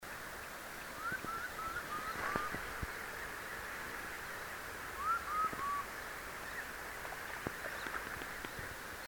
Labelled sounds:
Rufous-bellied Nighthawk (Lurocalis rufiventris)
- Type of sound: song
- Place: Páramo de Mamapacha (laguna Montejo), Miraflores, Boyacá, Colombia
- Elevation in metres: 2953
- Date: 2015-10-13 17:30